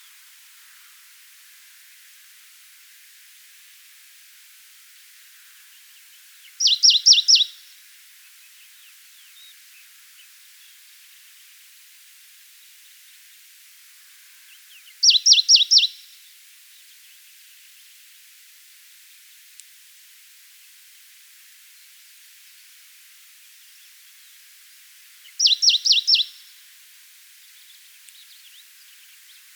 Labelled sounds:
Dusky Warbler (Phylloscopus fuscatus)
- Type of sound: song